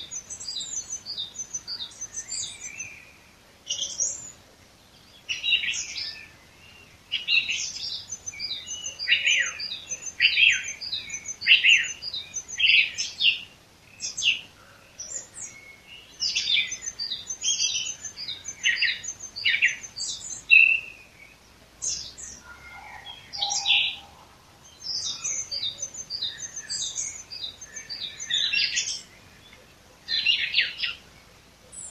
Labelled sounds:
Song Thrush (Turdus philomelos)